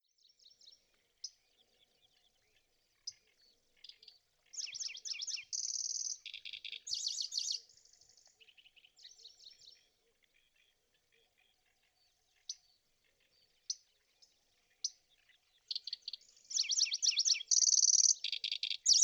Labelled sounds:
Pallas's Grasshopper Warbler (Helopsaltes certhiola)
- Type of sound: song
- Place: Muraviovka Park, Russian Federation
- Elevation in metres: 120
- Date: 2017-06-13 01:00